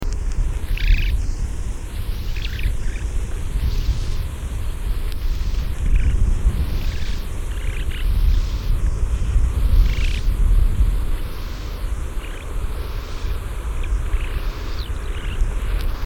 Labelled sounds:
Eurasian Skylark (Alauda arvensis)
- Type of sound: call
- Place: Sweden Hjälstaviken, Uppland, Sweden
- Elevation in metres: 0
- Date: 1991-10-02 10:20